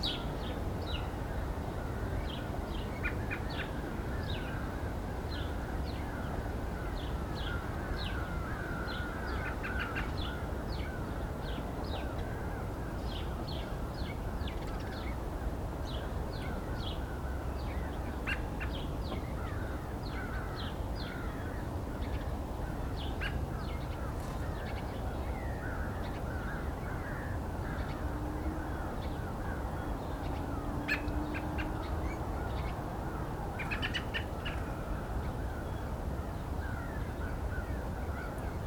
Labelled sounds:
American Robin (Turdus migratorius)
- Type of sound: call